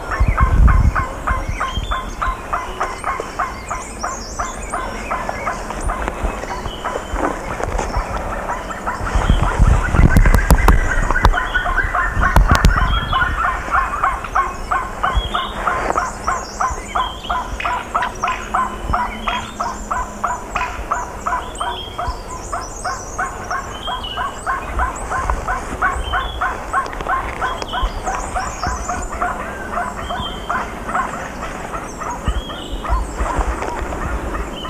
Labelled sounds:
Bearded Guan (Penelope barbata)
- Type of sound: alarm call
- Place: Parque Nacional Podocarpus, sector Cajanuma, Loja, Ecuador
- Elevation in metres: 3000
- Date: 1996-11-15